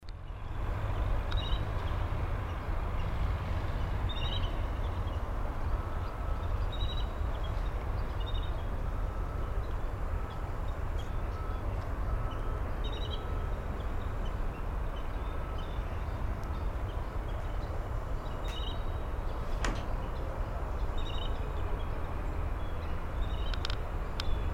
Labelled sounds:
Little Grebe (Tachybaptus ruficollis)
- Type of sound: call
- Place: Plaiaundi, Irun, Gipuzkoa, Euskadi, Spain
- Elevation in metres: 0
- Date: 2015-09-01 14:30